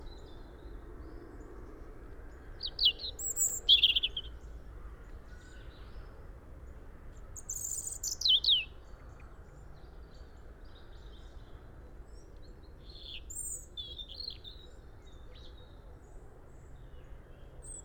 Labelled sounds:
European Robin (Erithacus rubecula)
- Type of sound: song
- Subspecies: melophilus
- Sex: male
- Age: adult
- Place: Ryedale District (near Helperthorpe), North Yorkshire, England, United Kingdom
- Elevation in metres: 80
- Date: 2020-01-15 08:13